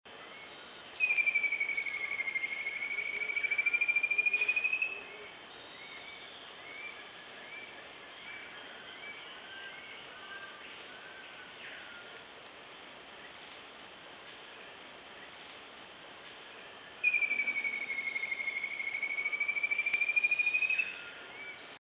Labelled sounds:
Rufous-capped Antthrush (Formicarius colma)
- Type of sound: song
- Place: rio Madeira, Porto Velho, Rondônia, Brazil
- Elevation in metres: 120
- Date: 2011-02-19 08:00
- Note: Near of Abunã District, bank left of Madeira River! With Bruno Rennó!!